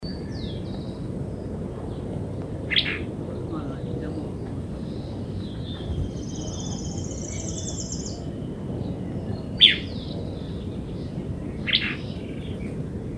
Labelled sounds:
Olivaceous Elaenia (Elaenia mesoleuca)
- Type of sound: song
- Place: Reserva Ecológica Costanera Sur, Buenos Aires, Argentina
- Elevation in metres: 10
- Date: 2021-11-19 16:00